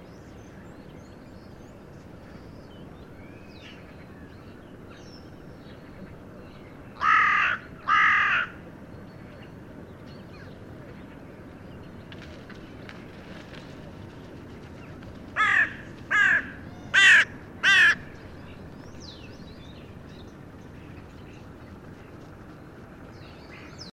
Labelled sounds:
Carrion Crow (Corvus corone)
- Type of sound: call